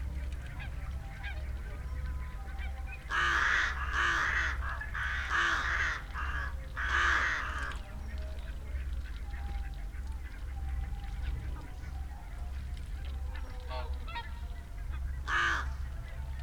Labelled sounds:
Rook (Corvus frugilegus)